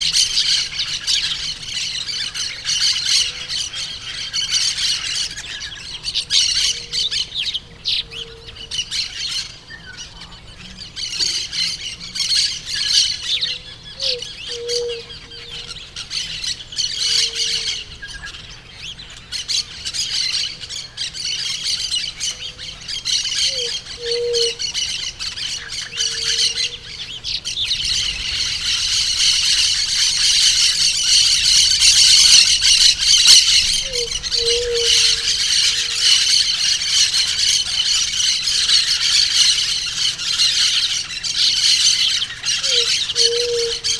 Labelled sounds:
Yellow-chevroned Parakeet (Brotogeris chiriri)
- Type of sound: call
- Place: Cuiabá, Cuiabá, Mato Grosso, Brazil
- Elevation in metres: 200
- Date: 2019-08-12 09:00